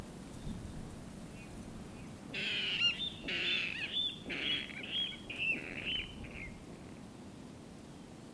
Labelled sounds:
Water Rail (Rallus aquaticus)
- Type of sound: call
- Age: adult
- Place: Arrondissement de Quimper (near Tréogat), Finistère, Bretagne, France
- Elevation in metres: 0
- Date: 2023-04-02 18:47